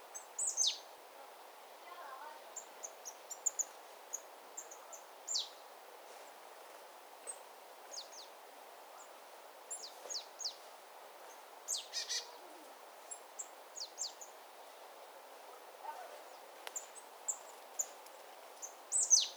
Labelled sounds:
Marsh Tit (Poecile palustris)
- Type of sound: call